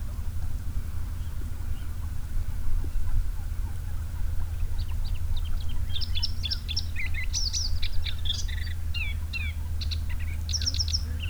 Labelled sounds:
Moustached Warbler (Acrocephalus melanopogon)
- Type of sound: song